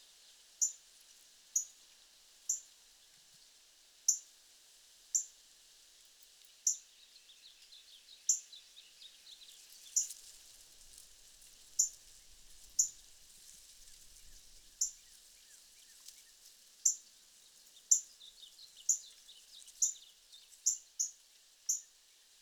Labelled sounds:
Northern Cardinal (Cardinalis cardinalis)
- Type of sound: call